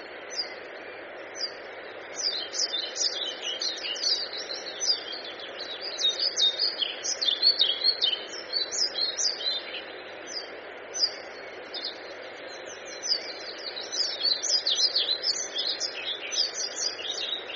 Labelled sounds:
European Pied Flycatcher (Ficedula hypoleuca)
- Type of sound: song